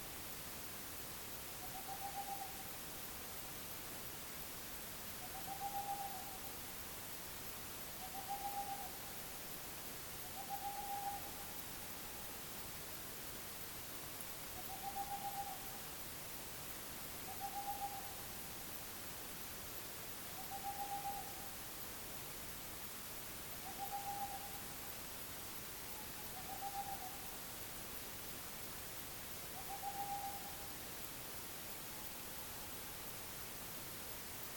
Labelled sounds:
Boreal Owl (Aegolius funereus)